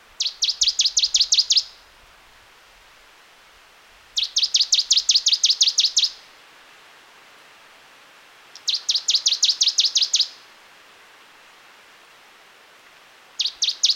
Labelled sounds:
Rufescent Prinia (Prinia rufescens)
- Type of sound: song